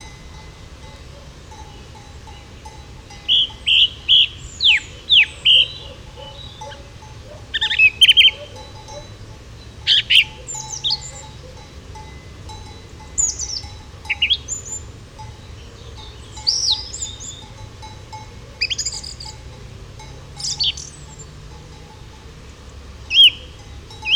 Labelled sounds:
Song Thrush (Turdus philomelos)
- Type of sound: song
- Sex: male
- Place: Oviedo, Asturias, Principado de Asturias, Spain
- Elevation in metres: 180
- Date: 2021-01-27 18:00